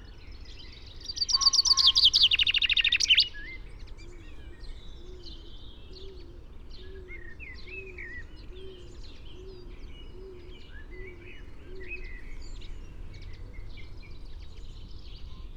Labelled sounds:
Common Chaffinch (Fringilla coelebs)
- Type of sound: song